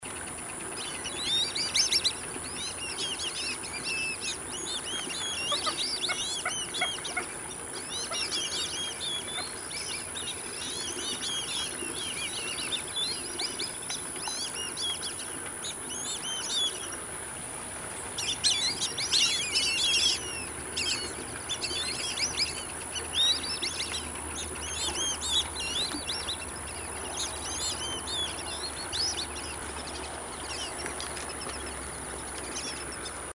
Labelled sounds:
Black-bellied Whistling Duck (Dendrocygna autumnalis)
- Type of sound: call
- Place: Piscicola NY, Colombia
- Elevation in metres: 900
- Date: 2021-02-12 13:00